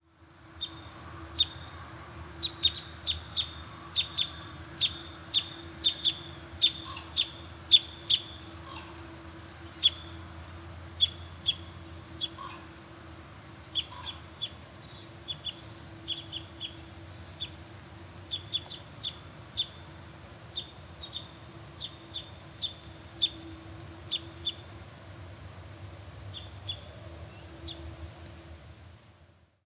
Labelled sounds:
Parrot Crossbill (Loxia pytyopsittacus)
- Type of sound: flight call
- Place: Kåddis, Umeå, Västerbottens län, Sweden
- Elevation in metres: 60
- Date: 2022-08-20 11:00